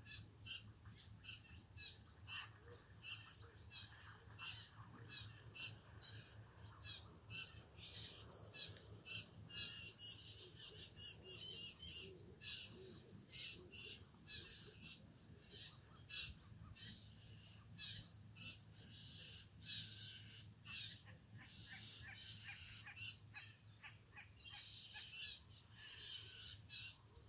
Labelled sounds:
Eurasian Reed Warbler (Acrocephalus scirpaceus)
- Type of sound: begging call